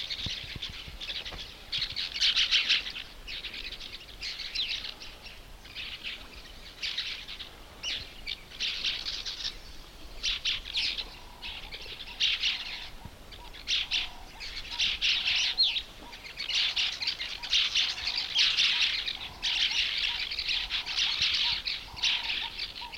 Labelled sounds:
South African Cliff Swallow (Petrochelidon spilodera)
- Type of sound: call